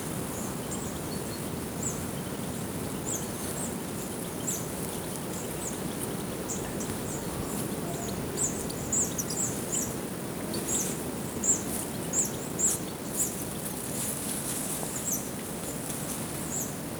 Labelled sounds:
Long-tailed Tit (Aegithalos caudatus)
- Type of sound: call